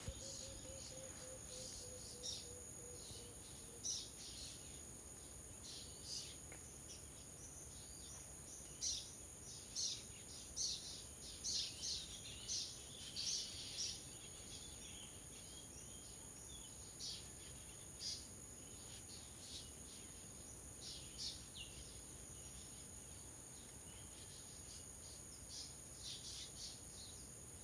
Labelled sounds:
Rota White-eye (Zosterops rotensis)
- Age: adult
- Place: Rota (near Songsong), Rota Island, United States
- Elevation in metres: 200
- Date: 2020-10-21 08:30
- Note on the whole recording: Small flock of Rota White-eye (less than 5) foraging together, making small buzzy chatter, some territorial chattering at each other. You can hear the bill snapping at each other followed by some more scolding type calls followed by their common chattery buzzing calls. They were foraging in acacia thicket somewhat low in the canopy around 3 meters off the ground